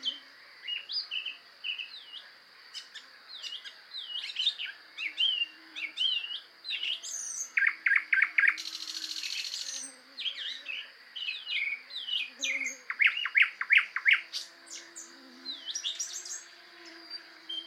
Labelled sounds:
Thrush Nightingale (Luscinia luscinia)
- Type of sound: song